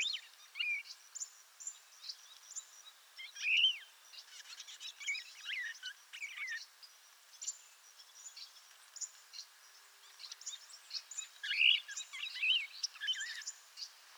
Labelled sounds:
Plumbeous Vireo (Vireo plumbeus)